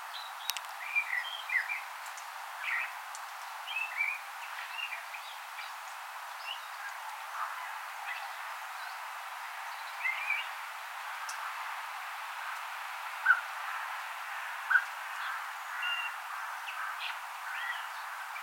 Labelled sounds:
Common Blackbird (Turdus merula)
- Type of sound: call